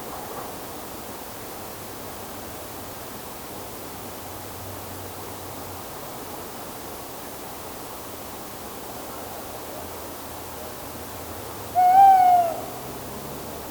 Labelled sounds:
Tawny Owl (Strix aluco)
- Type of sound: song